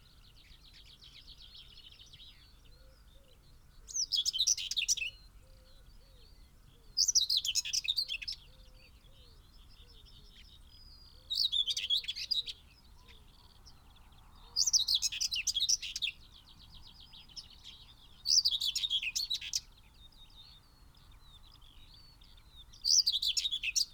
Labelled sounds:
Common Whitethroat (Curruca communis)
- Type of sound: song